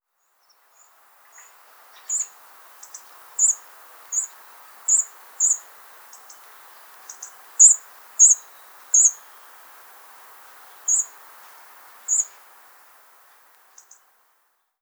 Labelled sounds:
Hawfinch (Coccothraustes coccothraustes)
- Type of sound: song
- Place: Ida Gerhard, Netherlands
- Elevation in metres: 10
- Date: 2023-10-25 08:21